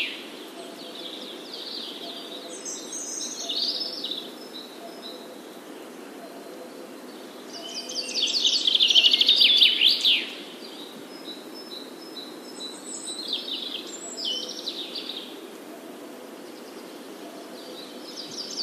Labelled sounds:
European Robin (Erithacus rubecula)
- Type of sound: song